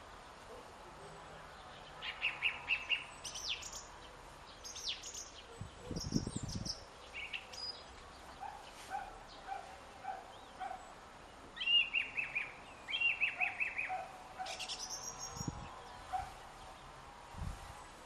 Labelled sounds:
Song Thrush (Turdus philomelos)
- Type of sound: song